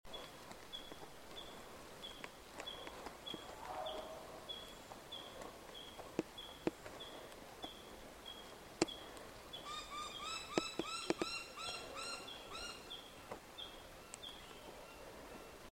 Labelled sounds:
Common Smoky Honeyeater (Melipotes fumigatus)
- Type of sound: call
- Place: Ambua Lodge, Southern Highlands, Papua New Guinea
- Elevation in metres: 2100
- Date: 2014-04-23 12:00
- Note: Common contact calls